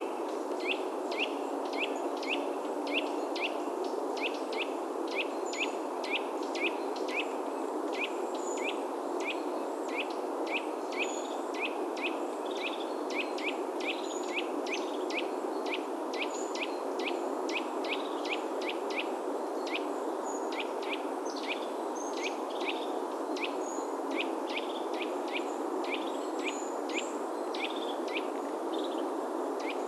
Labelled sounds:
Eurasian Nuthatch (Sitta europaea)
- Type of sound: song
- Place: Siebentischwald, Augsburg, Bavarian Swabia, Bavaria, Germany
- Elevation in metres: 500
- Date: 2014-08-25 08:30